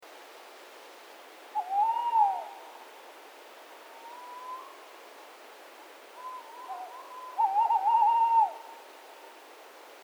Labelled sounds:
Tawny Owl (Strix aluco)
- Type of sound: call, duet, song, subsong
- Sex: male
- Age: adult
- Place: Mortel, Mook en Middelaar, Limburg, Netherlands
- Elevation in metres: 20
- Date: 2020-09-18 01:24